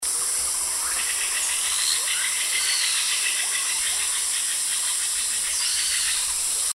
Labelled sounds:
Collared Babbler (Gampsorhynchus torquatus)
- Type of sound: call
- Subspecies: torquatus
- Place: Kaeng Krachan National Park, KM 26-29, Phetchaburi, Thailand
- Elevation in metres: 700
- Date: 2012-01-25
- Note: Several birds moving down slope from me